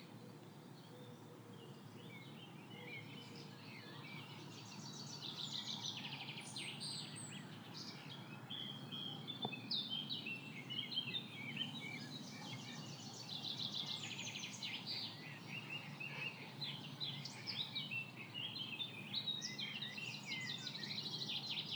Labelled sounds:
Eurasian Blackcap (Sylvia atricapilla)